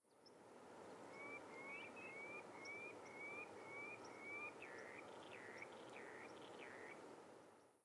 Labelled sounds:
Surfbird (Calidris virgata)
- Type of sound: call, flight call
- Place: Unorganized Yukon, Yukon, Yukon, Canada
- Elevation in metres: 300
- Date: 2019-05-27 07:00